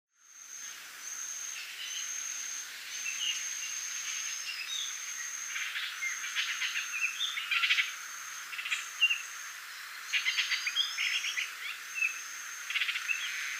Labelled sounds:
Baltimore Oriole (Icterus galbula)
- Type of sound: call, song
- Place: Sugarloaf Key, Monroe County, Florida, United States
- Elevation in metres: 0
- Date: 2013-05-27 12:11